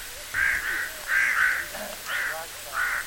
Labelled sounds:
Large-billed Crow (Corvus macrorhynchos)
- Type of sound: call
- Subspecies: macrorhynchos
- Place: Leti Moa Lakor, Maluku Barat Daya, Maluku, Indonesia
- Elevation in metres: 90
- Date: 2014-10-14 15:00